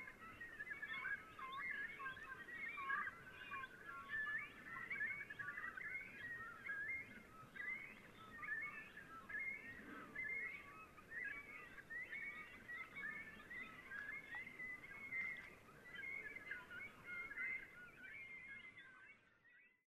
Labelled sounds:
Great Cormorant (Phalacrocorax carbo)
- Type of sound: call